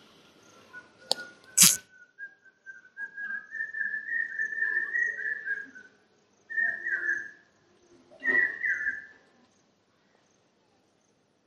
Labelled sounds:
Common Hawk-Cuckoo (Hierococcyx varius)